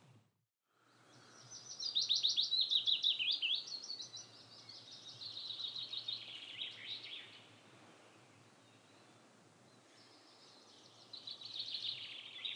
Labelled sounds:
Willow Warbler (Phylloscopus trochilus)
- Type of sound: song